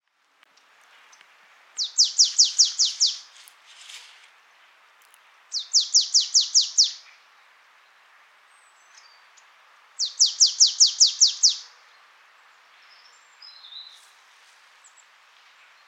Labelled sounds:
Marsh Tit (Poecile palustris)
- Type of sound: song
- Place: Allonnes, Sarthe, Pays de la Loire, France
- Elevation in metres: 50
- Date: 2024-02-12 15:00